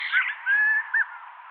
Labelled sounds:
Gambel's Quail (Callipepla gambelii)
- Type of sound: song
- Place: Hereford, Cochise County, Arizona, United States
- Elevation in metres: 1500
- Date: 2020-01-25 08:00